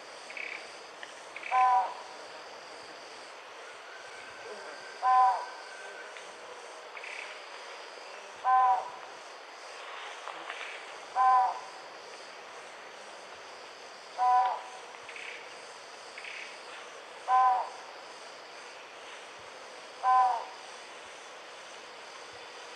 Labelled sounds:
Broad-billed Motmot (Electron platyrhynchum)